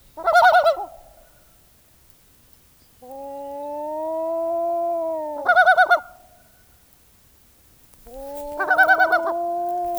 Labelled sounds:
Yellow-billed Loon (Gavia adamsii)
- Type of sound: call
- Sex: female, male
- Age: adult
- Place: near 'Island Lake', North Slope, Alaska, United States
- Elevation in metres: 900
- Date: 2023-06-17 06:30